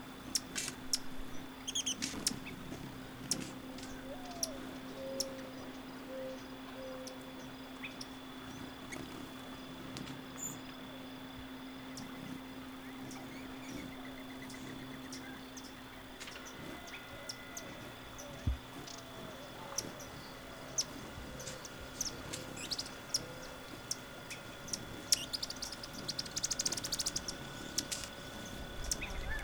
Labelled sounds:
Rivoli's Hummingbird (Eugenes fulgens)
- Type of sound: call